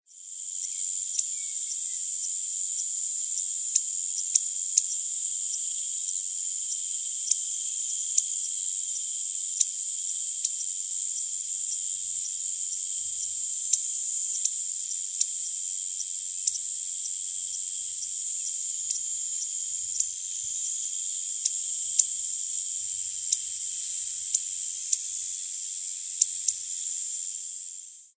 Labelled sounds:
Shrike-like Tanager (Neothraupis fasciata)
- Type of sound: call
- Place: Mbaracayu, Aguara nu, Canindeyu, Paraguay
- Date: 2000-12-08